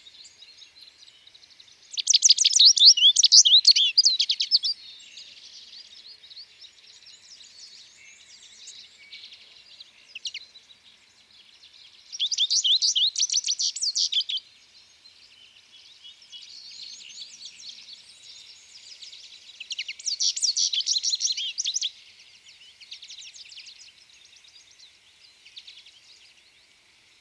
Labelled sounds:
American Goldfinch (Spinus tristis)